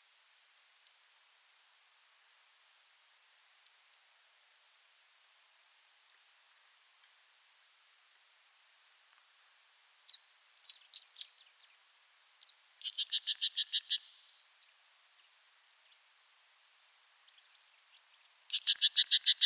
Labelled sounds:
Black-tailed Gnatcatcher (Polioptila melanura)
- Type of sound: song